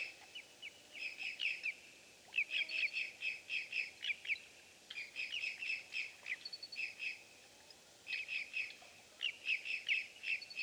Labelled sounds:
Common Greenshank (Tringa nebularia)